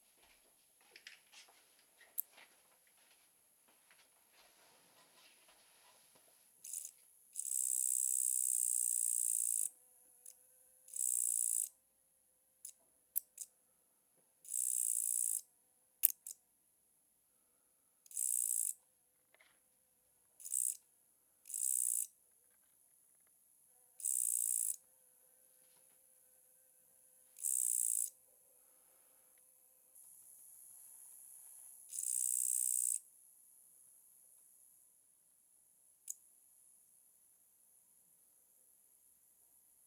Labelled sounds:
Heath Bushcricket (Gampsocleis glabra)
- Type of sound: rivalry song